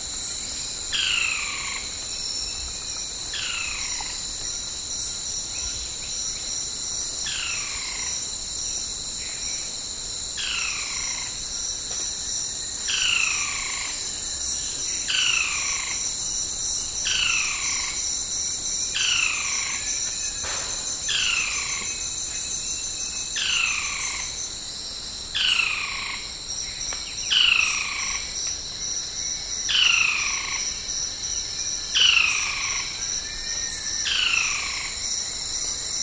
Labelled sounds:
Olive-backed Foliage-gleaner (Automolus infuscatus)